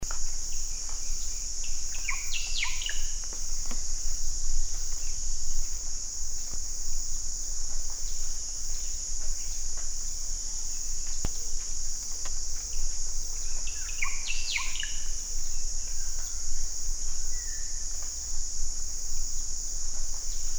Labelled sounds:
Hair-crested Drongo (Dicrurus hottentottus)
- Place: Palau Batudaka, Togian Islands, nr Taningkola, Indonesia
- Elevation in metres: 40
- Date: 2011-06-21 08:40
- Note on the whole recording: The birds on Togian differ from birds on mainland in several respects, one being eye color which is dark (not white, as in leucops)